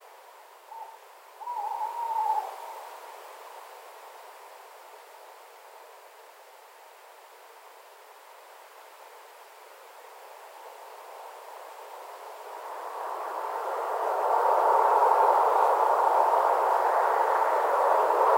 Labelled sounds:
Tawny Owl (Strix aluco)
- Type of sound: song
- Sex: male
- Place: Neuburg-Schrobenhausen (near Neuburg), Oberbayern, Bayern, Germany
- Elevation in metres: 380
- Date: 2015-03-23 21:00
- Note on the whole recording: '--at rim of mixed forest in an 'snag-tree area'-- sound was trapped! ..."Vielen Dank an Maximilian R.!! -der meinen recorder Vorort Brachte"